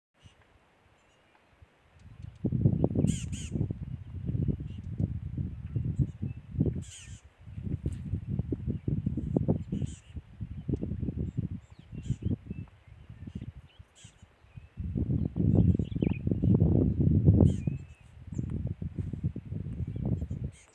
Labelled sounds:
Rattling Cisticola (Cisticola chiniana)
- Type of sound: call
- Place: Mandegee farm, oloitoktok, Kenya
- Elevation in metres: 1500
- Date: 2020-08-06 9:02